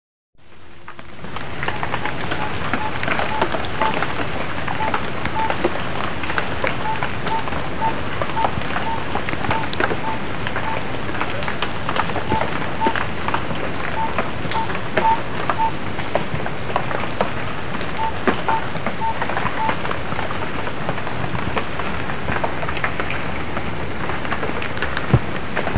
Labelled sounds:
Unspotted Saw-whet Owl (Aegolius ridgwayi)
- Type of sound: song
- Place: Volcan Irazu National Park, Costa Rica
- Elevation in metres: 3400
- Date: 2016-09-23 21:30